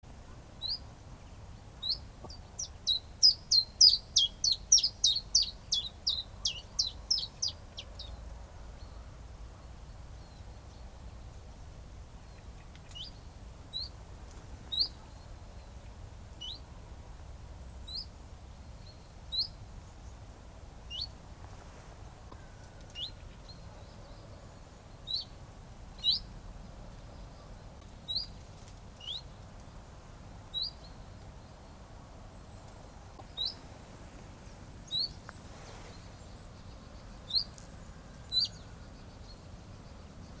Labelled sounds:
Common Chiffchaff (Phylloscopus collybita)
- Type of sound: call, song
- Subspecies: abietinus
- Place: Cheboksarskiy rayon, Chuvashia, Russian Federation
- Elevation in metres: 80
- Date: 2013-09-13 09:00